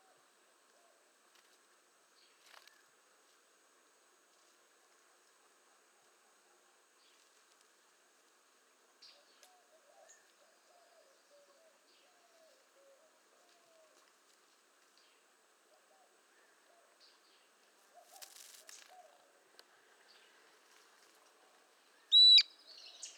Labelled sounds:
Northern Beardless Tyrannulet (Camptostoma imberbe)
- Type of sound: call